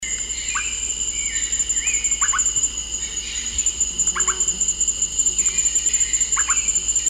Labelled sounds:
Plumbeous Antbird (Myrmelastes hyperythrus)
- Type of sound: call
- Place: Reserva Extrativista Alto Juruá. Foz do Breu, Brazil
- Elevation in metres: 240
- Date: 1999-09-12 16:30
- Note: Várzea forest